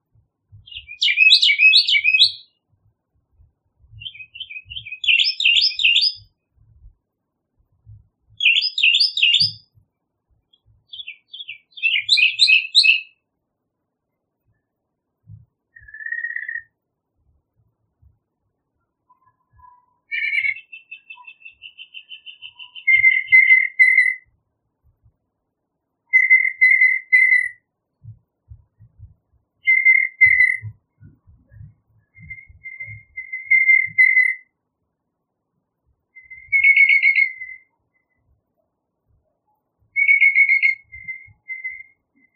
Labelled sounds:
Northern Mockingbird (Mimus polyglottos)
- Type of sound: call